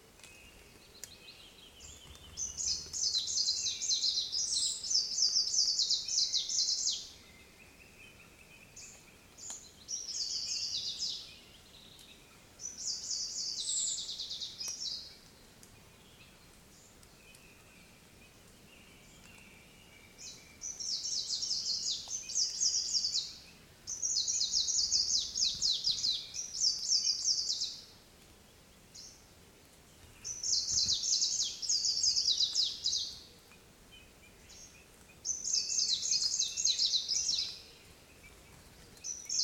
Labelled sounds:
Greenish Warbler (Phylloscopus trochiloides)
- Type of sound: song